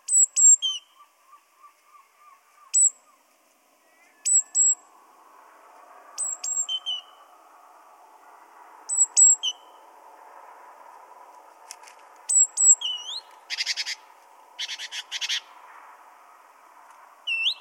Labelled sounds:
Great Tit (Parus major)